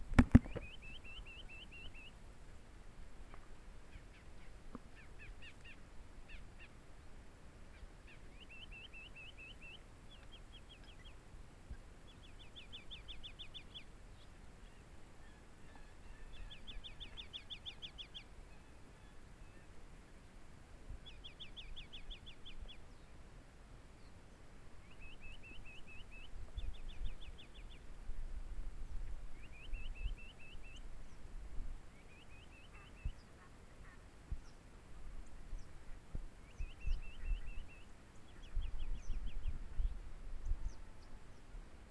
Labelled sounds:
Reed Parrotbill (Calamornis heudei)
- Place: Ikh Tashgay, Dornod, Mongolia
- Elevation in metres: 700
- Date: 2023-09-04 06:00